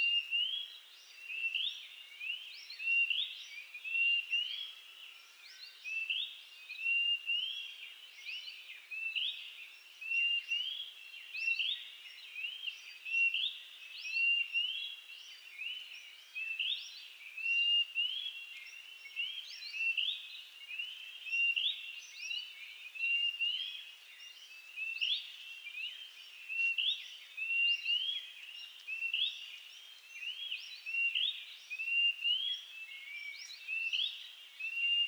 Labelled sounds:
Greater Pewee (Contopus pertinax)
- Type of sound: dawn song